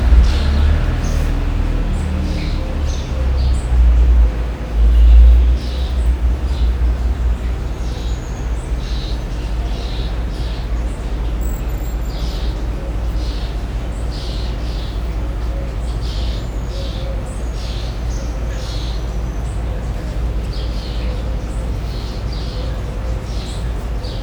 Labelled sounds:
Palmchat (Dulus dominicus)
- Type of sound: call
- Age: adult
- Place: Playa Dorada, Puerto Plata, Dominican Republic
- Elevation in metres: 0
- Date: 2022-04-29 08:50
- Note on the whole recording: Assorted calls from a group. Unless they escaped my notice, I found these less common and at fewer locations than I would have expected